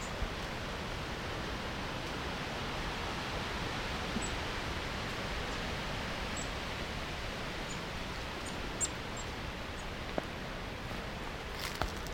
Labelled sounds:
Black-capped Chickadee (Poecile atricapillus)
- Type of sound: call